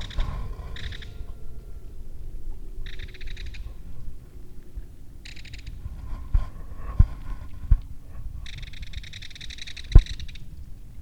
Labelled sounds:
Belted Kingfisher (Megaceryle alcyon)
- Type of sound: call